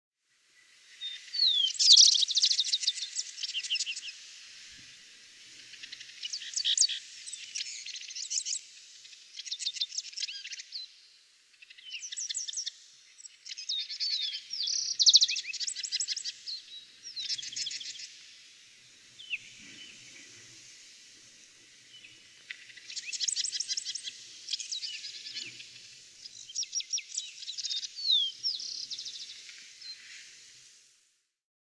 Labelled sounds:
Grass Wren (Cistothorus platensis)
- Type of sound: song
- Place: El Infiernillo pass north of Tafi del Valle, Tucuman, Argentina
- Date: 2013-10-13 08:00